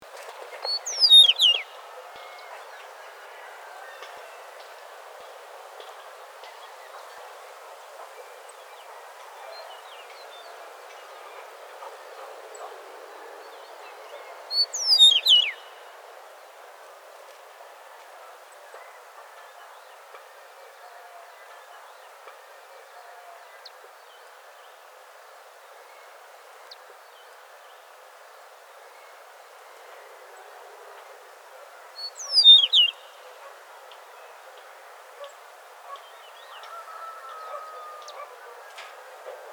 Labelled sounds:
Eastern Meadowlark (Sturnella magna)
- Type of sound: song
- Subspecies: subulata
- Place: Volcan Lakes, Chiriqui Province, Panama
- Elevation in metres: 1100
- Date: 2009-03-21 15:00